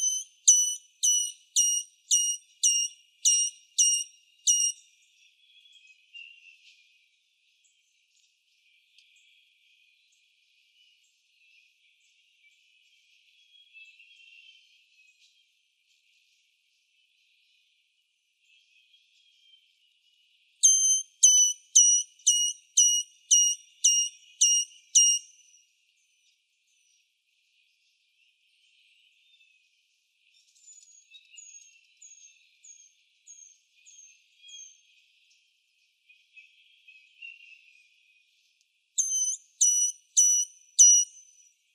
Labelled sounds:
Violet-crowned Hummingbird (Leucolia violiceps)
- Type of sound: song